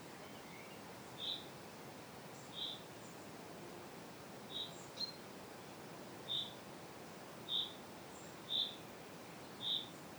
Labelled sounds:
Common Chaffinch (Fringilla coelebs)